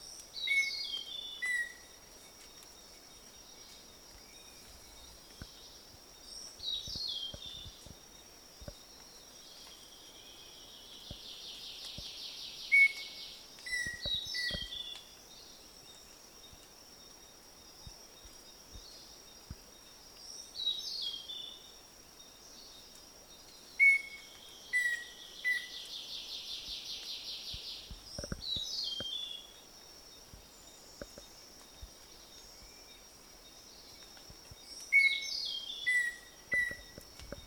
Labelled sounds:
Black-faced Antthrush (Formicarius analis)
- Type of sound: song
- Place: TCU Research Station, Costa Rica
- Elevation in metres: 700
- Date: 2011-05-23 09:30
- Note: secondary forest, foraging on the trail